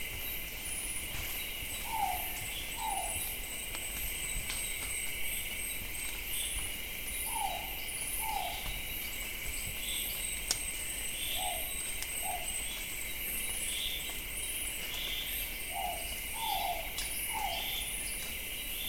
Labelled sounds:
Papuan Boobook (Ninox theomacha)
- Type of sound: song